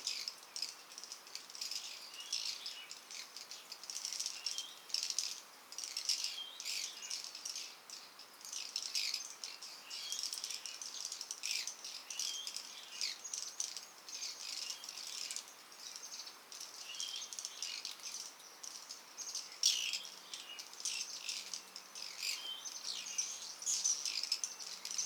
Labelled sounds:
Mascarene Swiftlet (Aerodramus francicus)